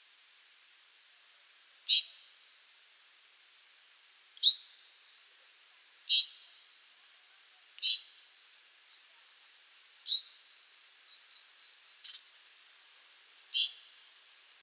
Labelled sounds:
Hooded Oriole (Icterus cucullatus)
- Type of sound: call